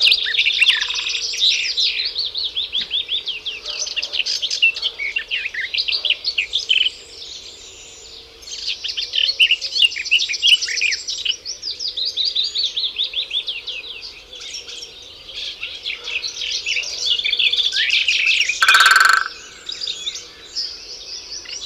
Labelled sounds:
Garden Warbler (Sylvia borin)
- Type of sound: song